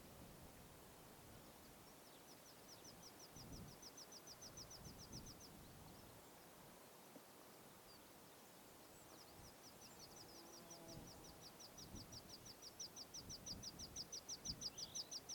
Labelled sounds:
European Rock Pipit (Anthus petrosus)
- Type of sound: song